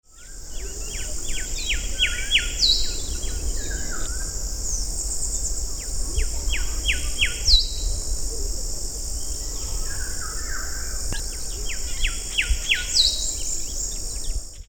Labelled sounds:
Black-headed Whistler (Pachycephala monacha)
- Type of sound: song
- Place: Nogoli, Southern Highlands Province, Papua New Guinea
- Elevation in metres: 1250
- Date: 2005-04-22